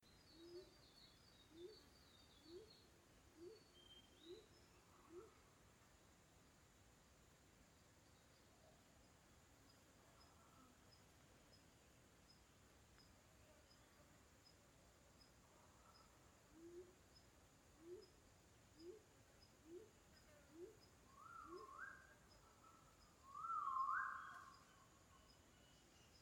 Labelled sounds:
Superb Fruit Dove (Ptilinopus superbus)
- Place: Lockhart River, Cook Shire, Queensland, Australia
- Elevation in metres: 40
- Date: 2022-09-26 07:00
- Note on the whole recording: A bird calling in the Greenhoose 'graden' over an extended period